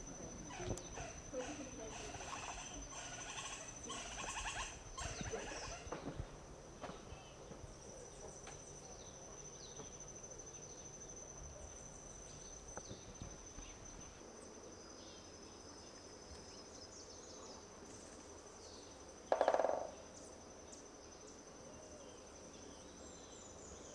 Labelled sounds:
Guayaquil Woodpecker (Campephilus gayaquilensis)
- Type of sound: call, drumming
- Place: Pichincha: Mindo 1275 m, Ecuador
- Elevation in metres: 1300
- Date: 2023-10-09 11:00